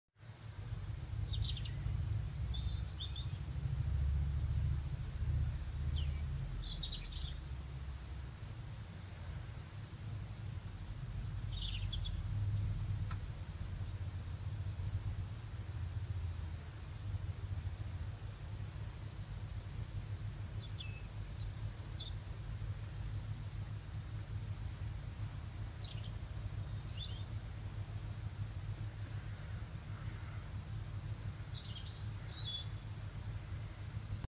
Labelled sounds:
European Robin (Erithacus rubecula)
- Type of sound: song
- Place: Saint-Quay-Portrieux, Côtes-d'Armor, Bretagne, France
- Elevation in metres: 40
- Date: 2015-09-12 14:30